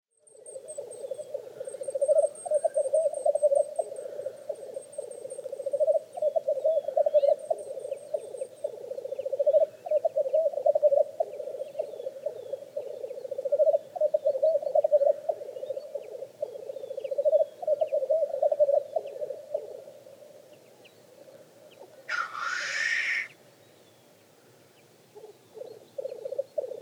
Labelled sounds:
Black Grouse (Lyrurus tetrix)
- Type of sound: song
- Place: Östervåla area, Uppland, Sweden
- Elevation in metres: 50
- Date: 2012-04-08 05:50
- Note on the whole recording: Singing from top of aspen tree on forest clearing. Includes one raspy call halfway through